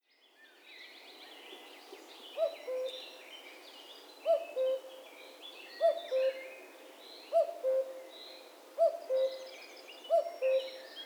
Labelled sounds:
Common Cuckoo (Cuculus canorus)
- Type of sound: song
- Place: ROD Browarnik (near Tychy), Tychy, śląskie, Poland
- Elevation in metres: 260
- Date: 2020-05-22 20:10